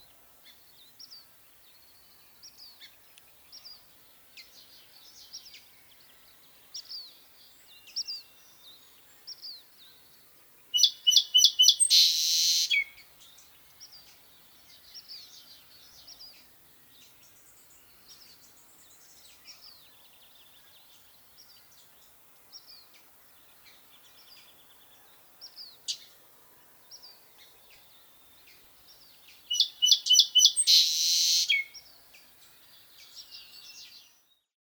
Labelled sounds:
Song Sparrow (Melospiza melodia)
- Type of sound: song